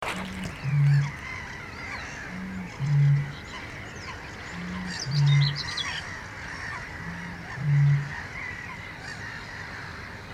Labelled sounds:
Eurasian Bittern (Botaurus stellaris)
- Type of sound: song
- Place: Alatyr, Russian Federation
- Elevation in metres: 80
- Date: 2018-05-23 04:30